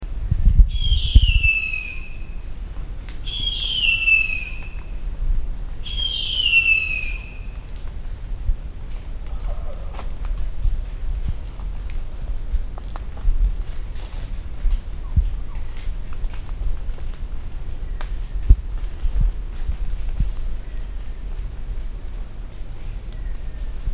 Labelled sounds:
Harpy Eagle (Harpia harpyja)
- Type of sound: song
- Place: Alta Floresta, MT, Brazil
- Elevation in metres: 290
- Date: 2006-04-24 07:29
- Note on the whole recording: female, immediately after driving male away from active nest with 2-month old chick